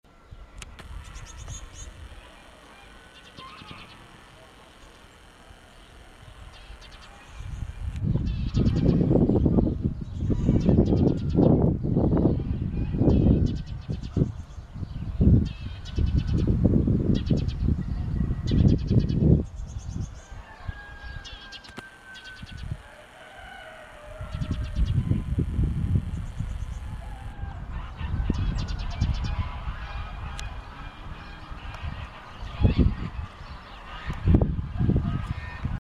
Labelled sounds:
Great Tit (Parus major)
- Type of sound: call
- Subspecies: major
- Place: Toky, Pidvolochys'kyi district, Ternopil's'ka oblast, Ukraine
- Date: 2014-02-20